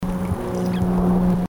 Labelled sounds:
Chestnut-collared Longspur (Calcarius ornatus)
- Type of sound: flight call
- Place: Griffith Park (near Los Angeles), Los Angeles County, California, United States
- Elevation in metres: 300
- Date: 2022-10-08 09:00